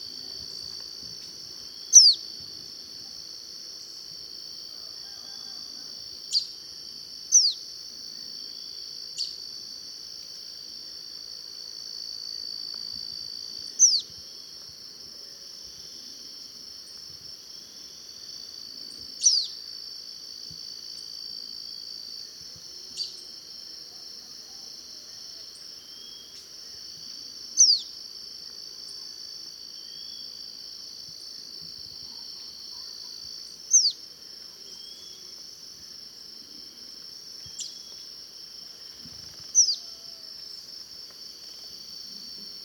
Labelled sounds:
Social Flycatcher (Myiozetetes similis)
- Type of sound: call